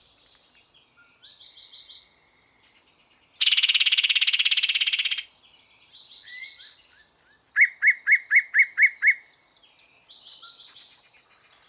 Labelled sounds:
Yellow-breasted Chat (Icteria virens)
- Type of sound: song